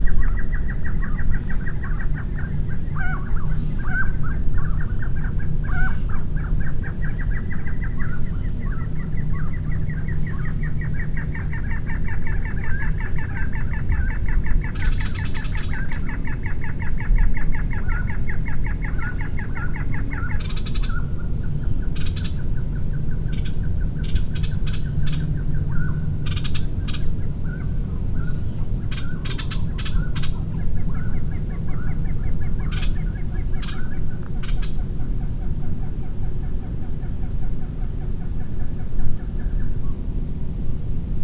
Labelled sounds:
Mountain Quail (Oreortyx pictus)
- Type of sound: call
- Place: Mt. Wilson Toll Road/Winter Creek Trail junction, Los Angeles County, California, United States
- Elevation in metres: 1500
- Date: 2018-12-15 06:33
- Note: Recorded about 12 minutes before sunrise in montane chaparral on a south-facing slope at a distance of a few tens of meters. The loud ruby crowned kniglet was only a few meters above me and at least 90 degrees from the direction of the microphone. Equipment: Sony PCM-M10 recorder and a Sennheiser ME67 microphone. Edits: trimmed